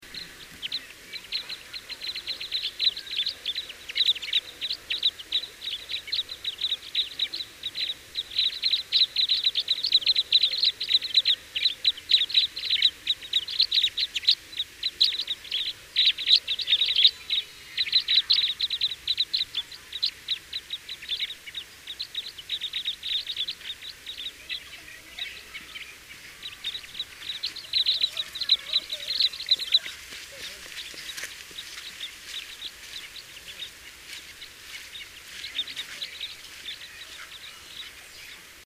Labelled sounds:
Red Crossbill (Loxia curvirostra)
- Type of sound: flight call
- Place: Warszawa (near Warsaw), Warszawa, Mazowieckie, Poland
- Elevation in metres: 100
- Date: 2012-12-01 00:00
- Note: Flock abot 26 birds; composing 3 types of call - 2 not reported by work of Magnus S Robb - most of birds has similar calls for western dark Siberian taiga some similar to reported from eastern dark Siberian taiga and: • call like in 0:00.715 is not reported by Magnus S. Robb. but has some similarities also in excitement call to type "F" (I have named it "Western Scotch Pine cohort") - So I have named it as "Fe" with name - "Eastern Scotch Pine cohort" (named in XC sometimes as x) - this birds are also very similar to "Siberian Pine cohort" or it is the same wandering throughout continent depending on "fertile years" of Norway and Siberian Spruce • call like in 0:03.257 is similar to reported C type call but with usual for continental spruce cohort spearheaded and bent right arm - more prominent like in "Cd" type soo I mark it as "Cf" call and named "Northern Spruce cohort" - placed east of "Scandinavian Spruce cohort" this birds are very similar to "Siberian Spruce cohort" or it is the same wandering throughout continent depending on "fertile years" of Scotch and Siberian Pine • cal on 0:00.643 0:03.883 is similar to "D" type reported in work of Magnus S Robb and can belogns to unknown Siberian Larch cohort And excitement calls throughout the recording Birds was feeding on Picea pungens with small cones similar to eastern Syberian Spruve - Picea obovata, rather omitting native Norway Spruce - Picea alba what can suggesting the origin of the bird flock rather form East Siberian cohorts